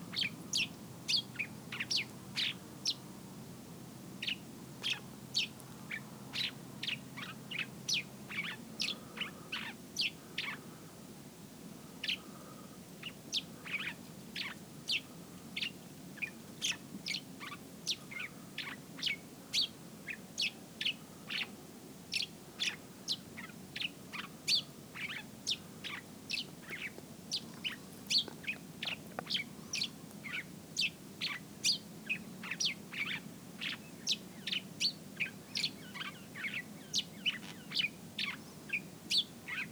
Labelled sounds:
Yellow-throated Sparrow (Gymnoris xanthocollis)